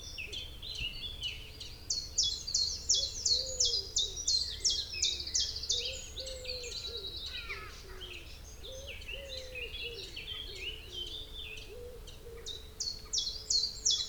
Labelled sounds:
Common Chiffchaff (Phylloscopus collybita)
- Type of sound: song